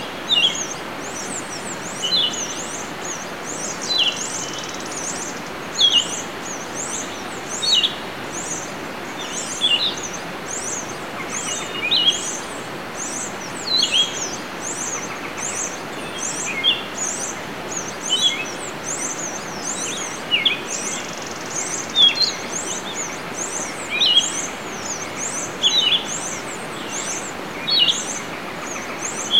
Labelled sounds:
Andean Solitaire (Myadestes ralloides)
- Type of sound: song